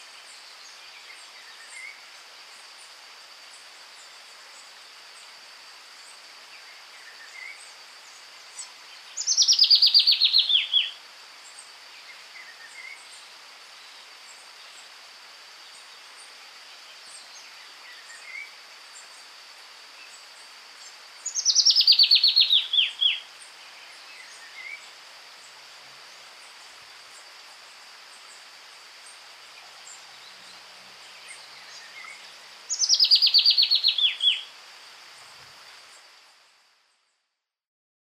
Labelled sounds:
House Wren (Troglodytes aedon)
- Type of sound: song